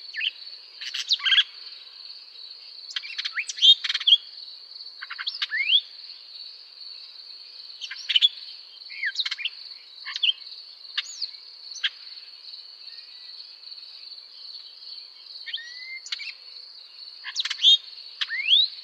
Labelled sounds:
Hooded Oriole (Icterus cucullatus)
- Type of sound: dawn song